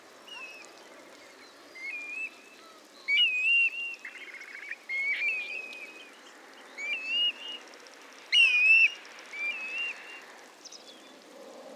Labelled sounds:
Grey Plover (Pluvialis squatarola)
- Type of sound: flight call
- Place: Lège-Cap-Ferret, Gironde, Nouvelle-Aquitaine, France
- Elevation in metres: 10
- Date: 2019-10-21 09:00